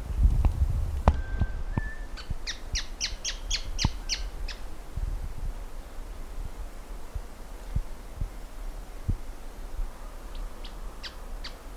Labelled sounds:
White-throated Tyrannulet (Mecocerculus leucophrys)